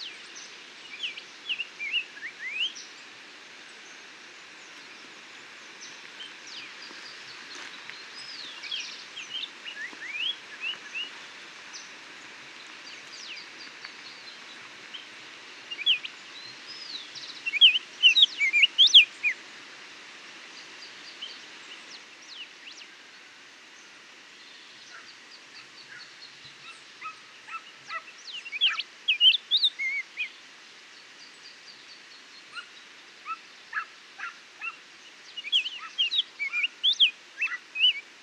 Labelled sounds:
Black-backed Grosbeak (Pheucticus aureoventris)
- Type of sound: song